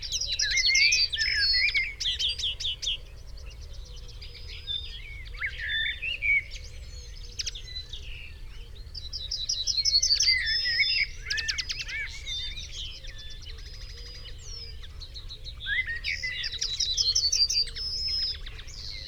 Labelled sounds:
Yellowhammer (Emberiza citrinella)
- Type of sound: song